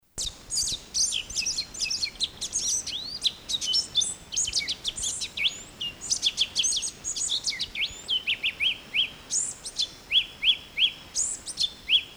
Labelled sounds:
Ochre-breasted Tanager (Chlorothraupis stolzmanni)
- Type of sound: song
- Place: 2.7km E Alto Tambo, Esmeraldas, Ecuador
- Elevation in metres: 850
- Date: 1997-07-28 06:20
- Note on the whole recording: Natural song of a bird about 20-25m up in emergent tree with no leaves, but heavy bromiliad growth. Lower cloud forest. While singing, sits hunched with tail out, not down, bill held about 45 degrees below horizontal